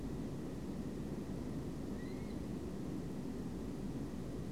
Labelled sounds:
Little Grebe (Tachybaptus ruficollis)
- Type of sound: nocturnal flight call
- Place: Cimetière du Père Lachaise, France
- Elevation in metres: 90
- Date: 2024-03-19 02:34
- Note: First for the spot !